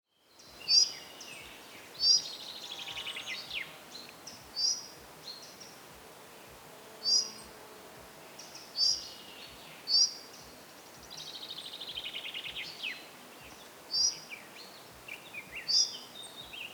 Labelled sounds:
Semicollared Flycatcher (Ficedula semitorquata)
- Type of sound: call
- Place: Kelardasht, Mazandaran Province, Iran
- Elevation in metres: 1900
- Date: 2022-04-19 14:00